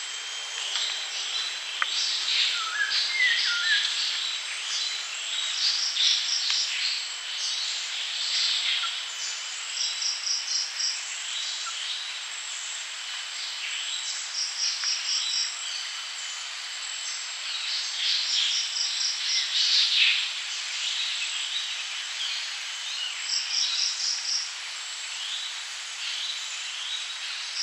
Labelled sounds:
Greater Racket-tailed Drongo (Dicrurus paradiseus)
- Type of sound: call